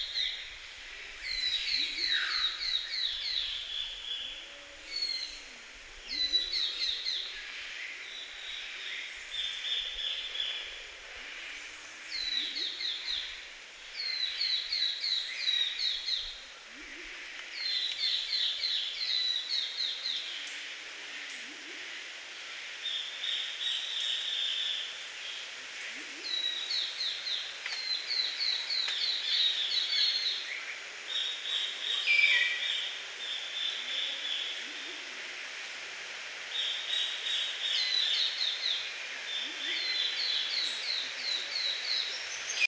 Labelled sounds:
White-mantled Kingfisher (Todiramphus albonotatus)
- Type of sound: call
- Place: Pokili Reserve, New Britain, Bismarck Archipelago, Papua New Guinea
- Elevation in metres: 30
- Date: 2007-07-08 08:10
- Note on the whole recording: Two birds calling; one more in fg than the other